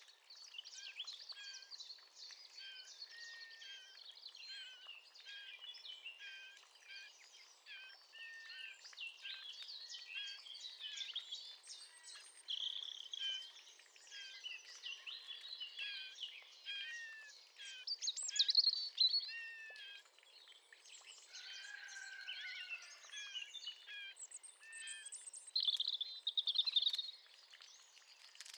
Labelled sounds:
Eurasian Blackcap (Sylvia atricapilla)
- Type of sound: alarm call, call, trumpet call, two males chasing each other
- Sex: male
- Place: Les Bréviaires, Yvelines, Île-de-France, France
- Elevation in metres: 170
- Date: 2019-03-30 07:00